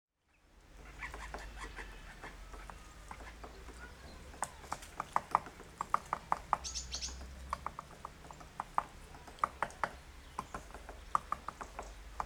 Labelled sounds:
Great Spotted Woodpecker (Dendrocopos major)
- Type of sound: call
- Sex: female, male
- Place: L'âne qui vole (near Cordes-sur-Ciel), Tarn, Occitanie, France
- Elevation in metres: 180
- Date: 2023-03-05 11:45